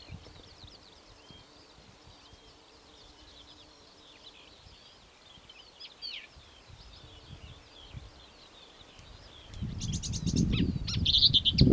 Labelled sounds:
Marsh Warbler (Acrocephalus palustris)
- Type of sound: song